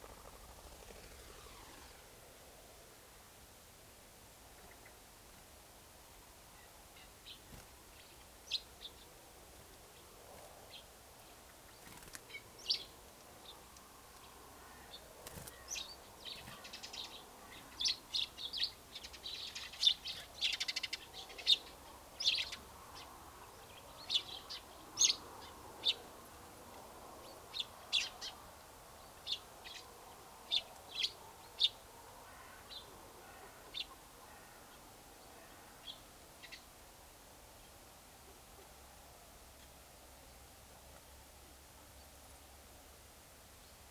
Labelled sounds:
Eurasian Tree Sparrow (Passer montanus)
- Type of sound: call